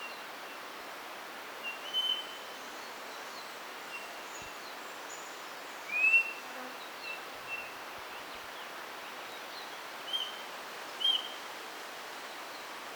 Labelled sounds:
Rusty-breasted Cuckoo (Cacomantis sepulcralis)
- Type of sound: song